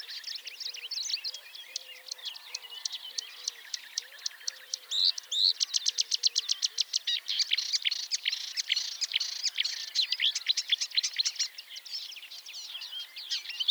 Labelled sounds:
Marsh Warbler (Acrocephalus palustris)